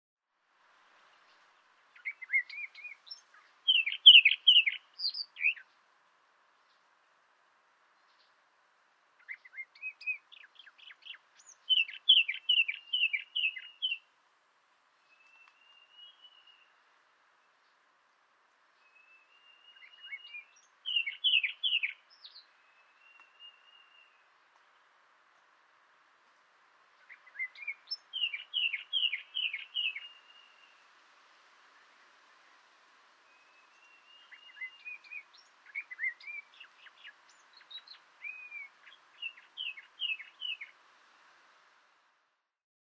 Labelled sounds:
White-throated Robin-Chat (Cossypha humeralis)
- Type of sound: song
- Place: Mkhuze Game Reserve, Kwazulu-Natal, South Africa
- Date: 2014-11-04 16:00